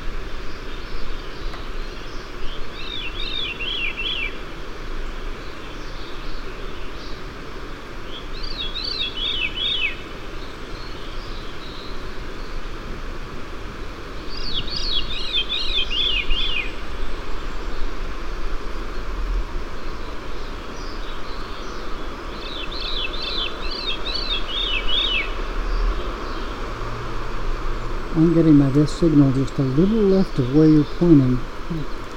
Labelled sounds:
Veery (Catharus fuscescens)